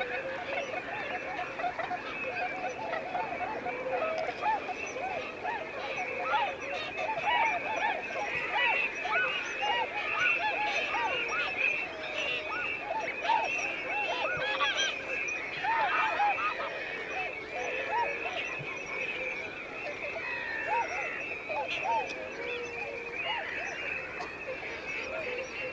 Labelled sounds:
Tundra Swan (Cygnus columbianus)